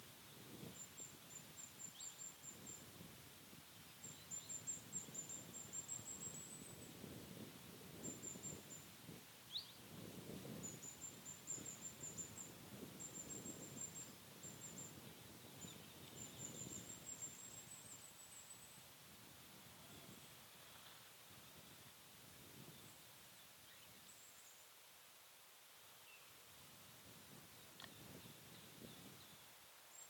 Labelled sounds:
Common Firecrest (Regulus ignicapilla)
- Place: Santa Coloma de Queralt, Baixa Segarra, Tarragona, Catalunya, Spain
- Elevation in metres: 700
- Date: 2020-10-10 08:30